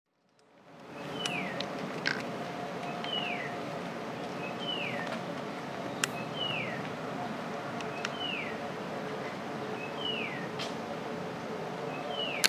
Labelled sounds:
Puff-throated Babbler (Pellorneum ruficeps)
- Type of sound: song
- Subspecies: mandellii
- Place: Dikling-Pacheykhani, East Sikkim, Sikkim, India
- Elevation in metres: 900
- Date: 2021-01-15 08:42